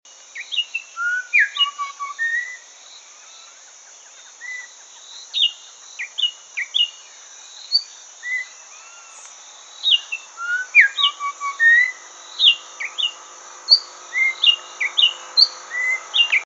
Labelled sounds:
Antioquia Wren (Thryophilus sernai)
- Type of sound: song
- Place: Bolombolo, Km 3 towards Concordia, Colombia
- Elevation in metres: 750
- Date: 2013-03-27